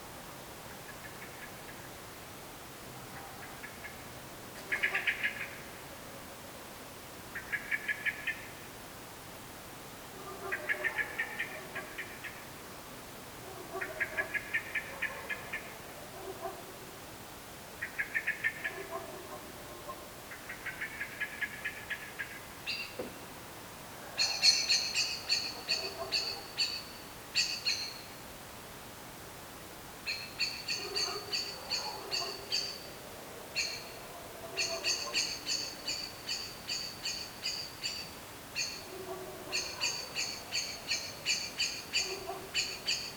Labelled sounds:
Common Blackbird (Turdus merula)
- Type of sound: alarm call
- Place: Santa Maria, Mato Santo Espírito(near Tavira), Tavira, Faro, Portugal
- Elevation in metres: 30
- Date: 2019-09-20 05:21